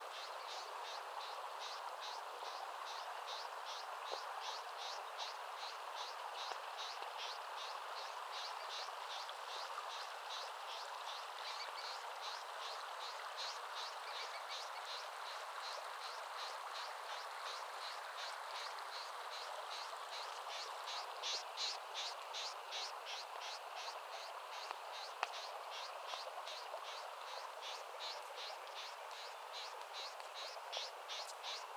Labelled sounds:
Pin-tailed Snipe (Gallinago stenura)
- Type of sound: song
- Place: Okinsky District, Buryatiya Republits, Russian Federation
- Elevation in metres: 2100
- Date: 2019-06-12 22:30